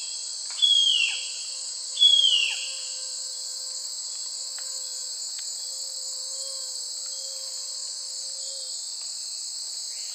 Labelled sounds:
Harpy Eagle (Harpia harpyja)
- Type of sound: begging call